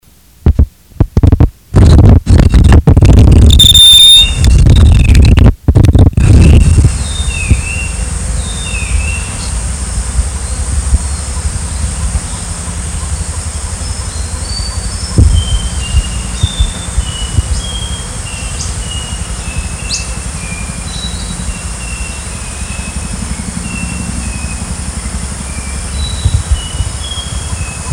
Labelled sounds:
Northern Nightingale-Wren (Microcerculus philomela)
- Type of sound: song
- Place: La Tirimbina Biological Station, La Virgen de Sarapiqui, Heredia, Costa Rica
- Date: 2007-02-27 11:52